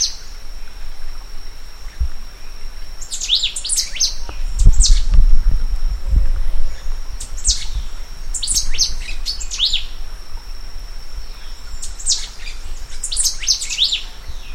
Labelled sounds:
White-lored Euphonia (Euphonia chrysopasta)
- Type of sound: song